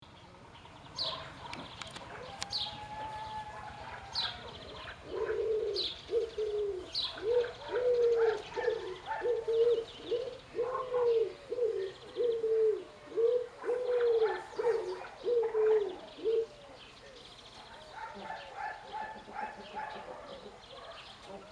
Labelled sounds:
Common Wood Pigeon (Columba palumbus)
- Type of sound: song
- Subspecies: palumbus
- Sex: male
- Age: adult
- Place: Toky, Pidvolochys'kyi district, Ternopil's'ka oblast, Ukraine
- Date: 2022-05-11 19:01